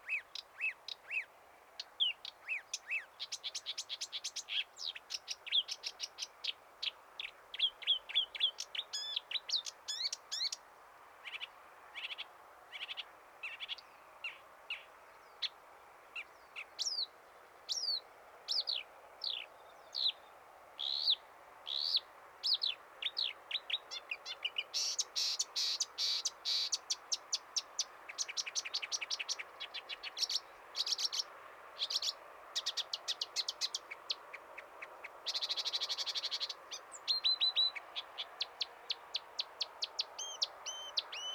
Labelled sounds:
Marsh Warbler (Acrocephalus palustris)
- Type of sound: song